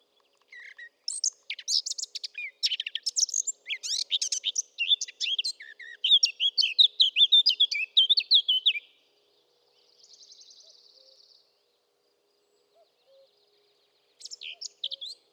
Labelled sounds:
Eurasian Blackcap (Sylvia atricapilla)
- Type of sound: complex song, song
- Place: Fontainebleau, Seine-et-Marne, Île-de-France, France
- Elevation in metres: 130
- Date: 2020-05-18 06:00